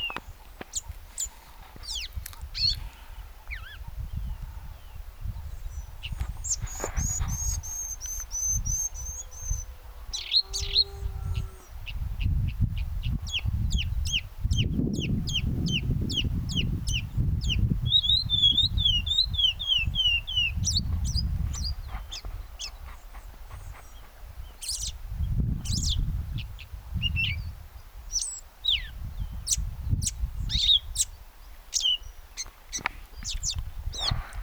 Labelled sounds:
Kalahari Scrub Robin (Cercotrichas paena)